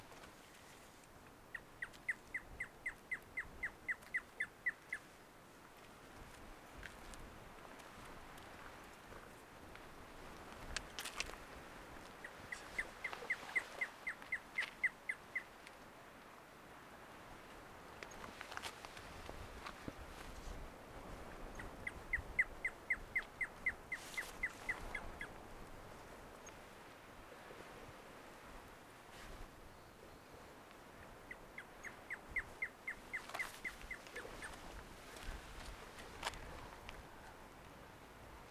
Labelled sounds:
Sandy Gallito (Teledromas fuscus)
- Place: Cachi, Salta, Argentina
- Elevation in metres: 2900
- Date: 2022-12-22 15:30